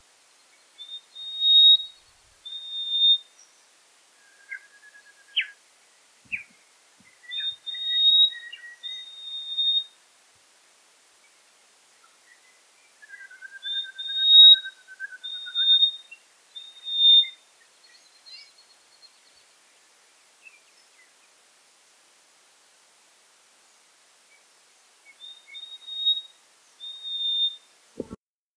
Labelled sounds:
Southern Scrub Robin (Drymodes brunneopygia)
- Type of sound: call
- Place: Gluepot, South Australia, Australia
- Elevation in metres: 50
- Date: 2017-05-21 08:00
- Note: High-pitched whistle call from deep cover